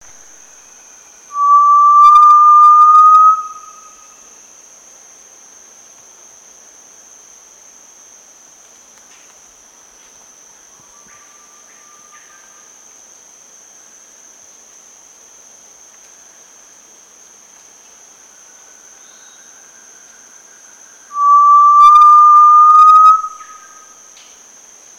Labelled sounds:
Grey-legged Tinamou (Crypturellus duidae)
- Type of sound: song
- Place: Sistemas de Trilhas do PPBio, Parque Nacional do Viruá, Caracaraí, Roraima, Brazil
- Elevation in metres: 80
- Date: 2018-03-18 17:00